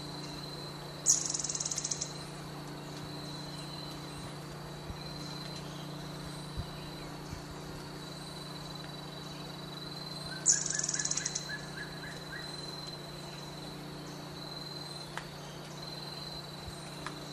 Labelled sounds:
Cinnamon Flycatcher (Pyrrhomyias cinnamomeus)
- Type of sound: song